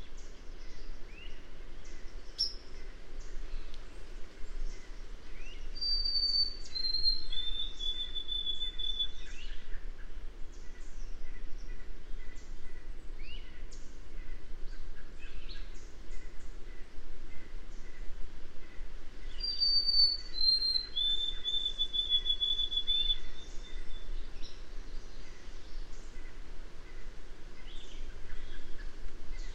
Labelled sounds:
White-throated Sparrow (Zonotrichia albicollis)